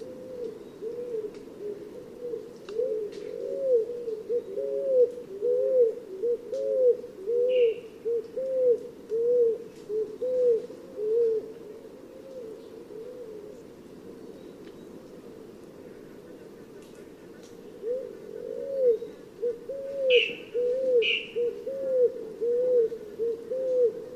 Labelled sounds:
Red-bellied Fruit Dove (Ptilinopus greyi)
- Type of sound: song